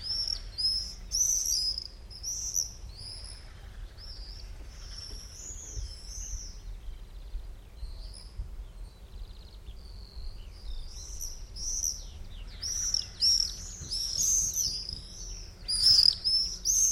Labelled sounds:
Common Swift (Apus apus)
- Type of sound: song